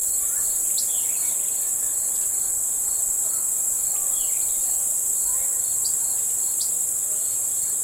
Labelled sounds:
Least Flycatcher (Empidonax minimus)
- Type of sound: call
- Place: Holly Springs, Marshall County, Mississippi, United States
- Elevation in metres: 150
- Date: 2015-09-11 09:30